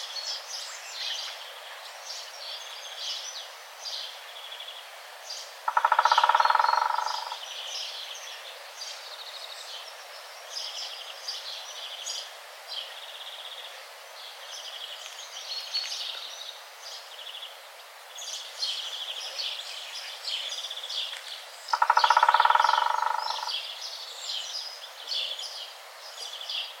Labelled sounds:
White-backed Woodpecker (Dendrocopos leucotos)
- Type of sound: drumming
- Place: Haeska, Matsalu National Park, Estonia
- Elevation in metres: 10
- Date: 2016-06-26 06:17